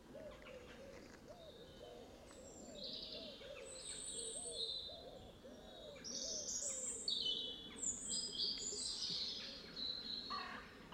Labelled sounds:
European Green Woodpecker (Picus viridis)